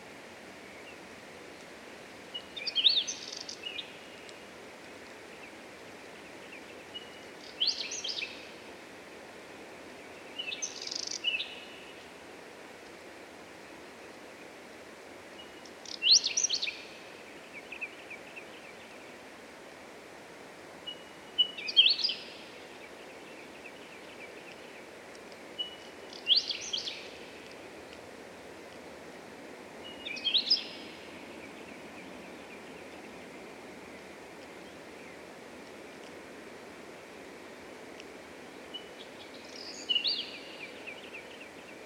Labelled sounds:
Whinchat (Saxicola rubetra)
- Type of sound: song